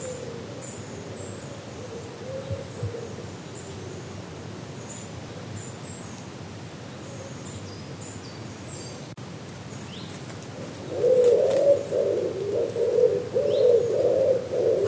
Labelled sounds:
Common Wood Pigeon (Columba palumbus)
- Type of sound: song